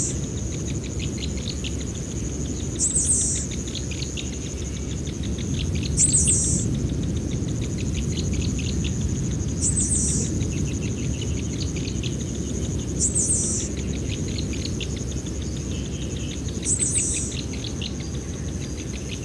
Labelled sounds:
Crimson-breasted Finch (Rhodospingus cruentus)
- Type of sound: song